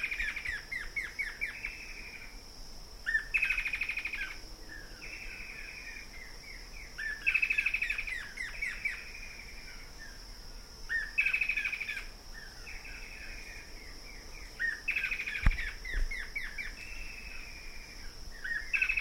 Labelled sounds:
Blackish Antbird (Cercomacroides nigrescens)
- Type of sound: song